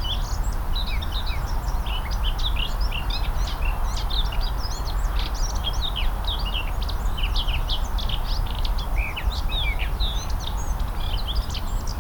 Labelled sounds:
Garden Warbler (Sylvia borin)
- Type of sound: song